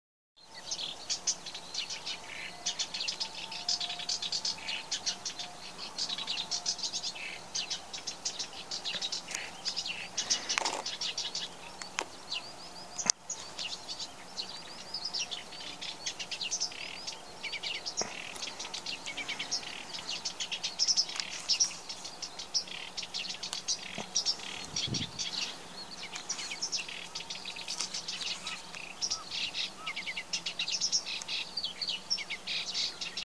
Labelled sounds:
Black-browed Reed Warbler (Acrocephalus bistrigiceps)
- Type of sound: song
- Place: Osaka, Osaka, Japan
- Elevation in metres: 5
- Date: 2019-05-11 08:09